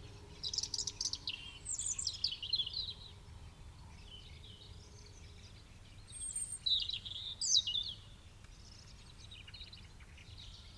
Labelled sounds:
European Robin (Erithacus rubecula)